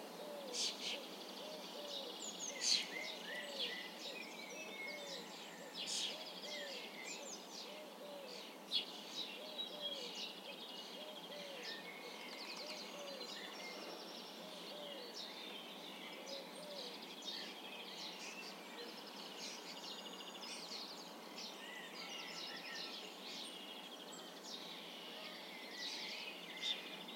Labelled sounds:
Eurasian Collared Dove (Streptopelia decaocto)